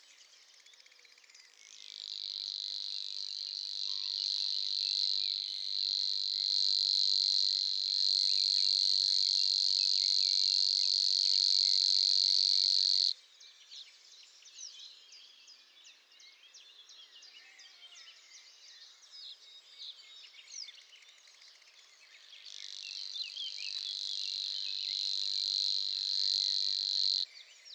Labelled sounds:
Savi's Warbler (Locustella luscinioides)
- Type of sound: call, song
- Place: Gif-sur-Yvette, Essonne, Île-de-France, France
- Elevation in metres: 70
- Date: 2020-05-30 05:30